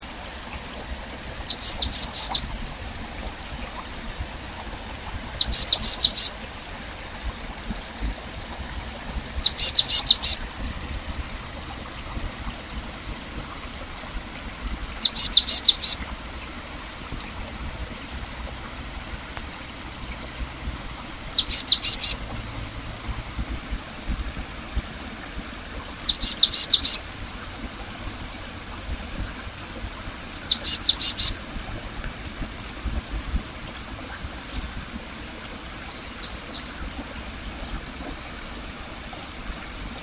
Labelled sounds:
Marsh Tit (Poecile palustris)
- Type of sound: call
- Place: Borovata gora, Strelcha, Pazardzhik Province, Bulgaria
- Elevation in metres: 480
- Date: 2015-03-18 14:01